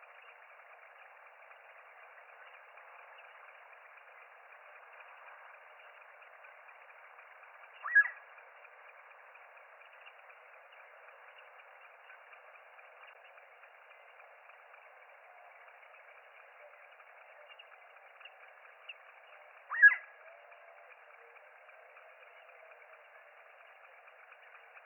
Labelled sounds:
Elegant Quail (Callipepla douglasii)
- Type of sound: song